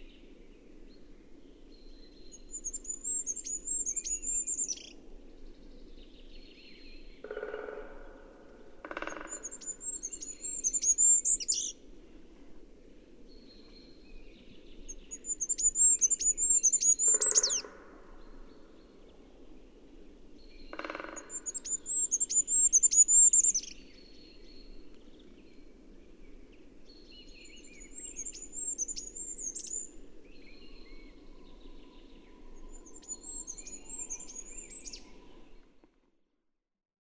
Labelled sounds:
Goldcrest (Regulus regulus)
- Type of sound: song